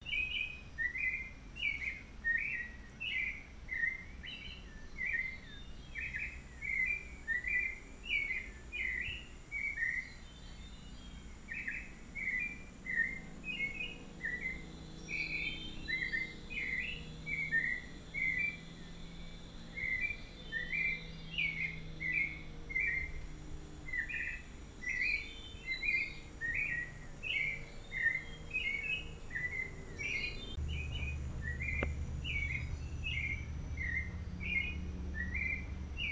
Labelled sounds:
Pale-vented Thrush (Turdus obsoletus)
- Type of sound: song
- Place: Fortuna Forest Reserve, Chiriquí, Panama
- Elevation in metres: 1000
- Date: 2017-04-30 16:58
- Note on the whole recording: Edited; the two songs at the end were sung about 1 minute after the preceding ones